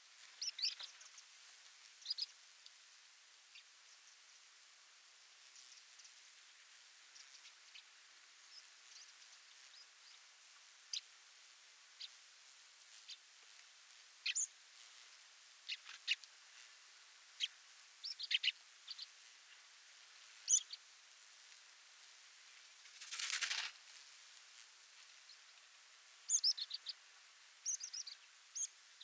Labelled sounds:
European Rock Pipit (Anthus petrosus)